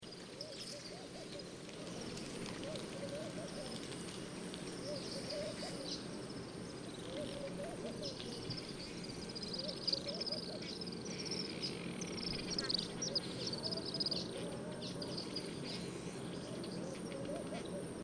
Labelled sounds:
Little Swift (Apus affinis)
- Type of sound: call
- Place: رجال المع, Ragal Almaa, Aseer Province, Saudi Arabia
- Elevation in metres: 950
- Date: 2022-08-21 15:30